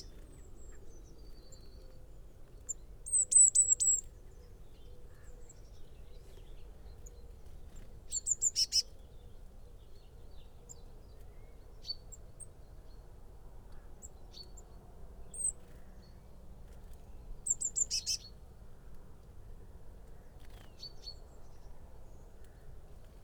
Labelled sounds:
Eurasian Blue Tit (Cyanistes caeruleus)